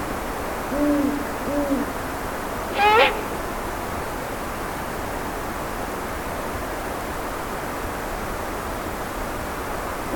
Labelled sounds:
Great Horned Owl (Bubo virginianus)
- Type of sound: call